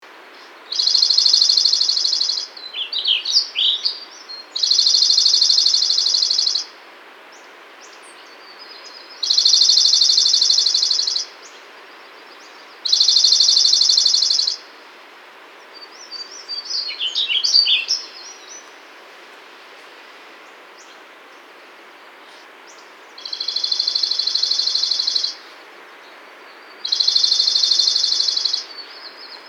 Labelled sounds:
Dark-eyed Junco (Junco hyemalis)
- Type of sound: song
- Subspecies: oreganus
- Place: Olympic National Forest (near Montesano), Mason County, Washington, United States
- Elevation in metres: 220
- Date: 2014-05-14 10:30